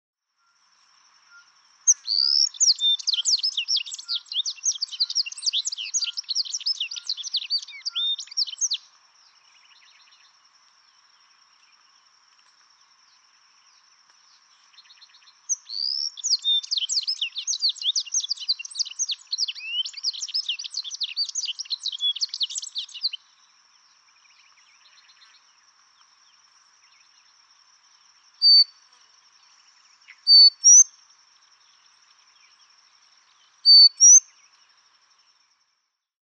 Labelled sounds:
Southern Citril (Crithagra hyposticta)
- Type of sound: song
- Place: Kilimanjaro Golf and Wildlife Estate, Usa River, Arusha, Tanzania
- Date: 2019-10-28 07:30